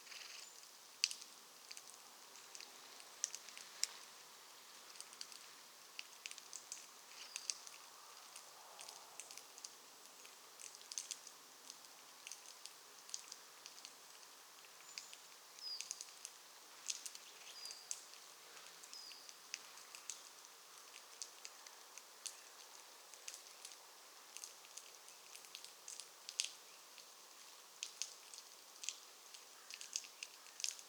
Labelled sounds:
Red Crossbill (Loxia curvirostra)